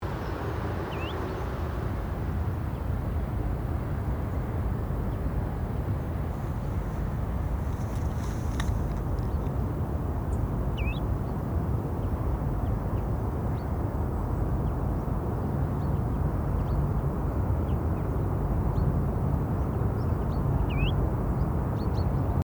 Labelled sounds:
Spotted Redshank (Tringa erythropus)
- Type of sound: call, flight call
- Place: Driel, Overbetuwe, Gelderland, Netherlands
- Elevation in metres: 10
- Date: 2019-10-24 09:08